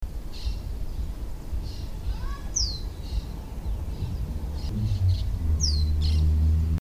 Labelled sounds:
Blue-and-white Swallow (Pygochelidon cyanoleuca)
- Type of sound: flight call
- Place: Brazil Águas Claras, Brusque, Santa Catarina, Brazil
- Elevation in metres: 45
- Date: 2009-12-29 18:00